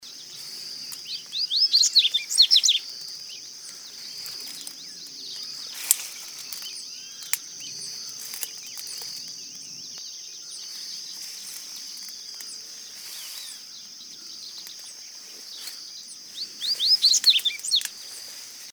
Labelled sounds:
Double-collared Seedeater (Sporophila caerulescens)
- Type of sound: song
- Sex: male
- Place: Ubatuba. Ubatumirim, Brazil
- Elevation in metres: 0
- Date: 2012-01-12 05:33
- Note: Open marshy grassland with scattered trees